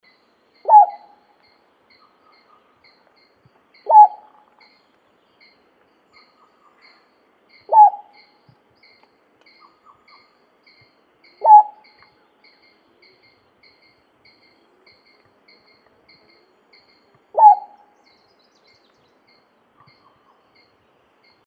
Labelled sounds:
Rufous-headed Ground Roller (Atelornis crossleyi)
- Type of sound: song
- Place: Ranomafana National Park, Vohiparara, Madagascar
- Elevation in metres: 950
- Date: 2012-11-13